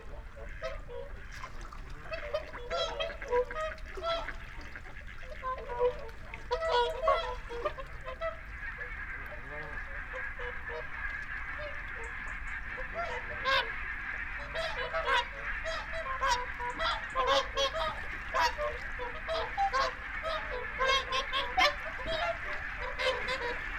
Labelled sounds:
Whooper Swan (Cygnus cygnus)